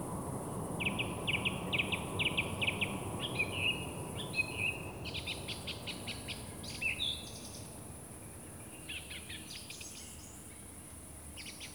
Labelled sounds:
Song Thrush (Turdus philomelos)